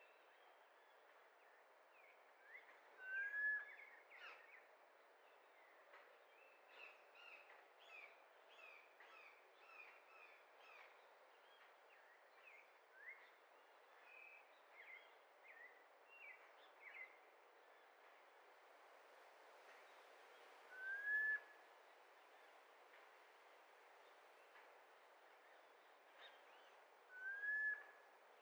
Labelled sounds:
Lesser Ground Cuckoo (Morococcyx erythropygus)
- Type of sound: call